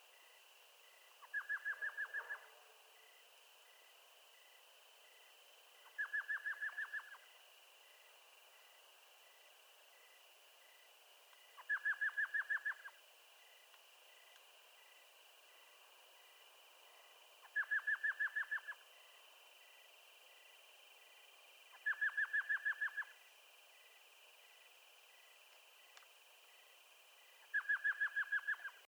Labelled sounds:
Elf Owl (Micrathene whitneyi)
- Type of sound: song